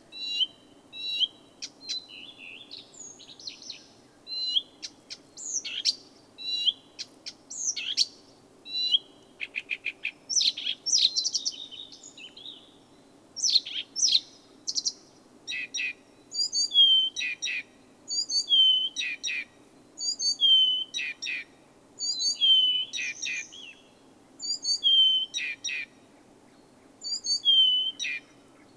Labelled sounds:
Blyth's Reed Warbler (Acrocephalus dumetorum)